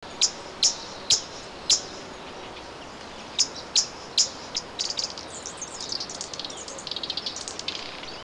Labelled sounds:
Sparkling Violetear (Colibri coruscans)
- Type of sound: song
- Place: Tambomachay - near Cusco city, Peru
- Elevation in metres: 3725
- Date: 2008-02-15 06:30
- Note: Lekking calls and song when perched